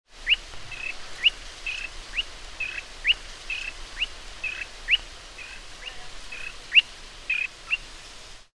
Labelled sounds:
Greater Honeyguide (Indicator indicator)
- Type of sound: song
- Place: Queen Elizabeth National Park, Uganda
- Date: 2022-06-24 15:00
- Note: Quite windy